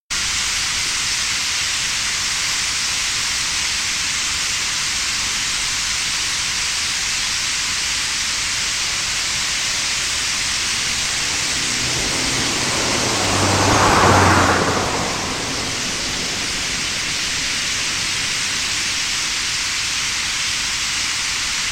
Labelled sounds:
Common Starling (Sturnus vulgaris)
- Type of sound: call, song
- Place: Poitiers, Vienne, Nouvelle-Aquitaine, France
- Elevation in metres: 120
- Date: 2020-01-25 19:00
- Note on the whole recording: University campus in Poitiers. "Noise" from several thousands of starlings roosted in softwoods at nightfall